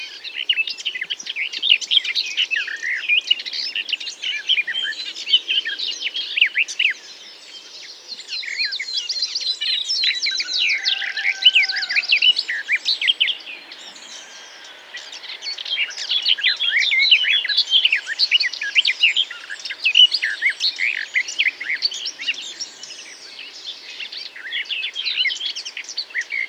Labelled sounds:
Garden Warbler (Sylvia borin)
- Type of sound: song
- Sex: male
- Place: Les Bréviaires, Yvelines, Île-de-France, France
- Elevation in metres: 170
- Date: 2018-04-28 07:00